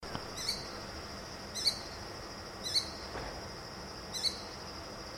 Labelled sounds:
Little Sparrowhawk (Accipiter minullus)
- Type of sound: call
- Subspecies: minullus
- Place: Lake Victoria Serena Resort, Kyadondo, Mpigi, Central Region, Uganda
- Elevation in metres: 1200
- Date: 2012-12-17 17:30
- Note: In hotel garden